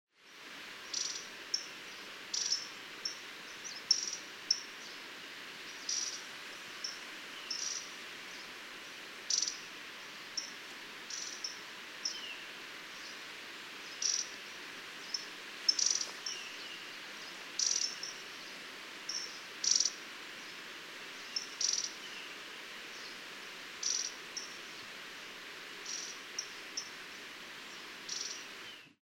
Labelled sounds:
Rufous-breasted Accentor (Prunella strophiata)
- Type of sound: call
- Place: Dongxia forest reserve, NE of Xining, Qinghai, China
- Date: 2019-07-05 10:30